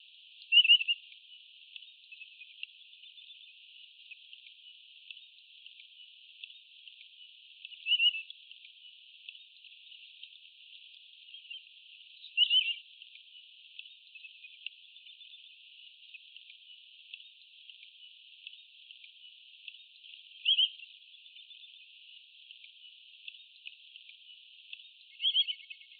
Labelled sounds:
Terek Sandpiper (Xenus cinereus)
- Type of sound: call, flight call
- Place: Morondava, Morondava, Toliara, Madagascar
- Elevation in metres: 0
- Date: 2015-11-22 17:00